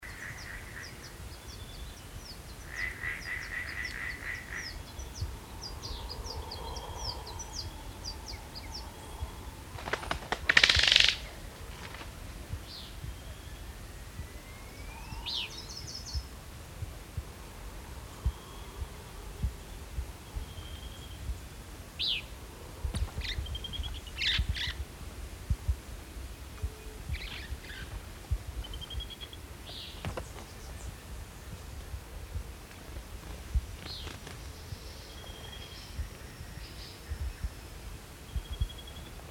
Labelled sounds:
Sickle-winged Guan (Chamaepetes goudotii)
- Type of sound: song
- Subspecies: sanctaemarthae
- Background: Elaenia frantzii (call), Myioborus flavivertex (song), Pionus sordidus (call)
- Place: Magdalena: San Lorenzo ridge, Sierra Nevada de Santa Marta, Colombia
- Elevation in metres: 2175
- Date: 2007-02-11 07:45
- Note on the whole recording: Humid forest. Krabbe (2008) cut 2. Tape reference: A 643-648, -656